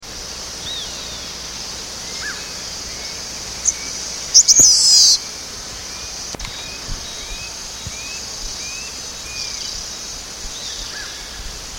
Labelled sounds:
Yellowish Pipit (Anthus lutescens)
- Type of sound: song
- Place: Reserva Ecológica de Guapiaçu, RJ, Brazil
- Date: 2006-09-13 9:35